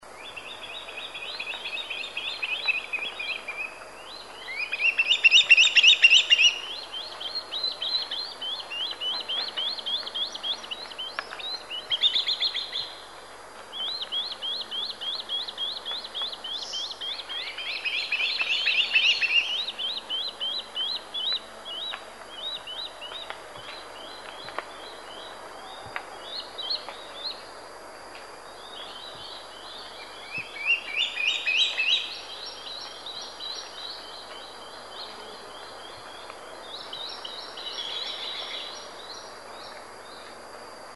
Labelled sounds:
Swallow-tailed Kite (Elanoides forficatus)
- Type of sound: flight call
- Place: Entre Rios, Paraiso del Tordo, Tarija, Bolivia
- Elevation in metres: 1150
- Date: 2005-02-23 11:00